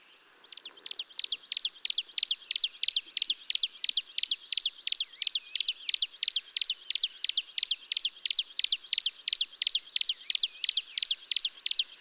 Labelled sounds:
Chinese Leaf Warbler (Phylloscopus yunnanensis)